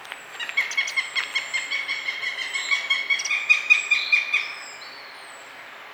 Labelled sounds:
Northern Goshawk (Accipiter gentilis)
- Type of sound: call, song
- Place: Frankfurt am Main, Darmstadt, Hessen, Germany
- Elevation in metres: 140
- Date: 2021-05-21 07:30